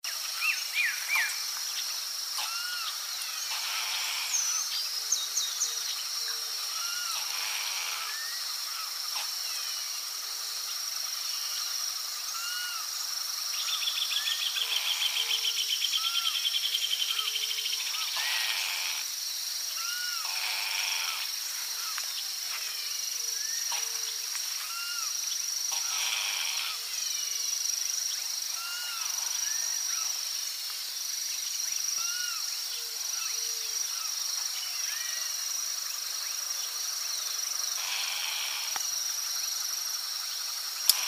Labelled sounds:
Greater Ani (Crotophaga major)
- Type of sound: call
- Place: Parque Nacional Chaco, Chaco, Argentina
- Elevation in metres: 80
- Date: 2016-11-11 19:00
- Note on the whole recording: Hoarse growl-like call from dense shrubs overhanging the Rio Negro along a rural road flanked by agricultural fields, bird about 8m away. Amplified and high pass filter with Audacity